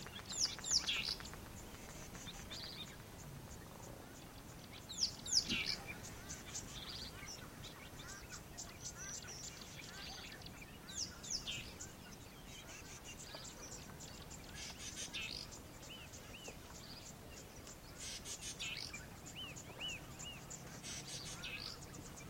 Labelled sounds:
Rattling Cisticola (Cisticola chiniana)
- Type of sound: song
- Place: Ol Pajeta Conservancy, Laikipia, Kenya
- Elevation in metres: 1800
- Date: 2015-05-01 18:00